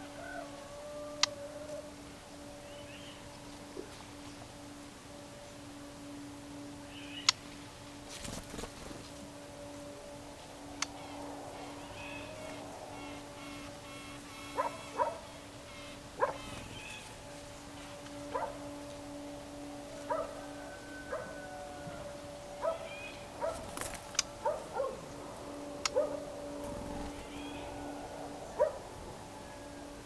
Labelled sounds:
Paddyfield Warbler (Acrocephalus agricola)